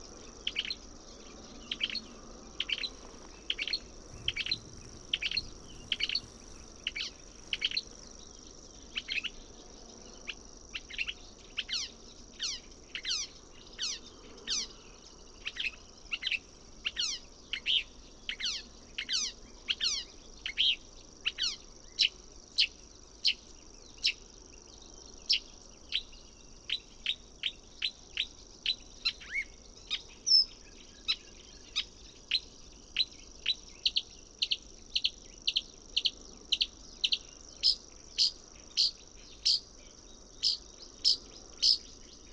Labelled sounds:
Marsh Warbler (Acrocephalus palustris)